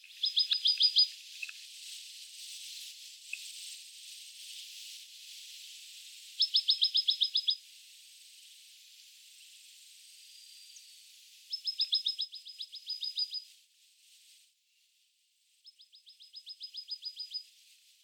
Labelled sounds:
Jameson's Firefinch (Lagonosticta rhodopareia)
- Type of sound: call
- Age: adult
- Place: City of Matlosana, Southern DC, North West, South Africa
- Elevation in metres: 1500
- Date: 2020-01-15 09:00
- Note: Calling from reeds then flew to loose standing bush